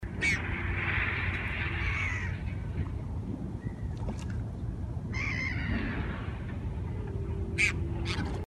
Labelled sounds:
Bonaparte's Gull (Chroicocephalus philadelphia)
- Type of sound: call
- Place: Erith High Street (Stop F) (near Erith), Greater London, England, United Kingdom
- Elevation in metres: 0
- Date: 2019-01-21 12:00
- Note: taken from a video made by one of the finders Dante Shepherd with his permission